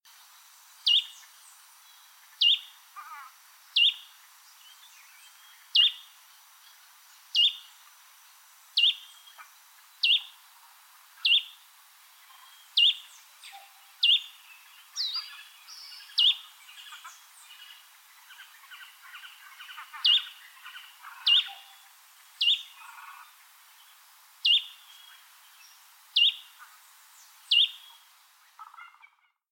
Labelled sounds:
Olive-chested Flycatcher (Myiophobus cryptoxanthus)
- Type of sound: song
- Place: Wild Sumaco, Napo, Ecuador
- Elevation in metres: 1500
- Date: 2017-10-18 07:45
- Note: same ind. as XC390486